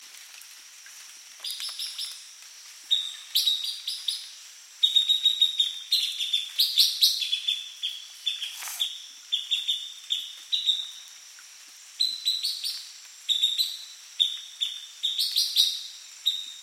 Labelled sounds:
Chestnut-rumped Woodcreeper (Xiphorhynchus pardalotus)
- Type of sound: call
- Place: Roura, Crique Saint-Georges, French Guiana
- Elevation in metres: 10
- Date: 2019-02-03 09:30